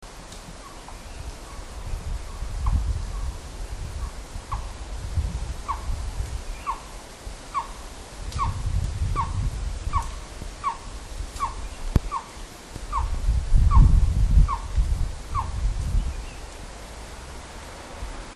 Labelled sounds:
Green Barbet (Stactolaema olivacea)
- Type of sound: call
- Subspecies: olivacea
- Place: Diani, coastal province, Kenya
- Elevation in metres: 10
- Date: 2011-02-02 10:00